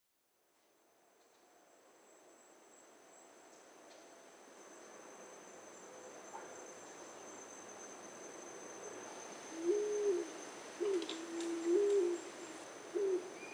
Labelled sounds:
Scaled Pigeon (Patagioenas speciosa)
- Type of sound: song
- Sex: male
- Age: adult
- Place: Cerro Azul (near Panamá), Panamá, Provincia de Panamá, Panama
- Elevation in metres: 850
- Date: 2023-12-27 15:27